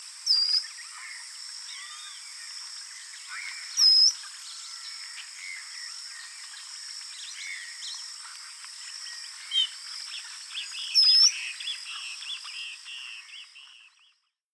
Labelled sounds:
Ochre-lored Flatbill (Tolmomyias flaviventris)
- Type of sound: call
- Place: Reserva Ecológica de Guapi Açu (REGUA), RJ, Brazil
- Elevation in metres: 30
- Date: 2015-09-06 10:00